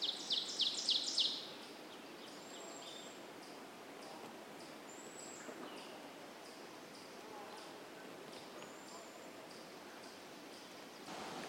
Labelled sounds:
Ovenbird (Seiurus aurocapilla)